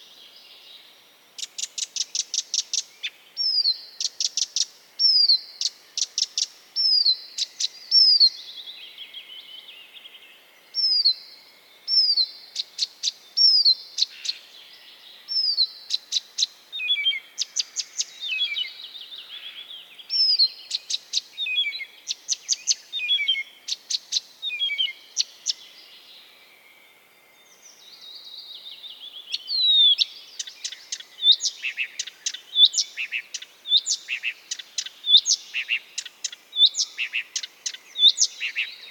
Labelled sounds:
Blyth's Reed Warbler (Acrocephalus dumetorum)
- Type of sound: song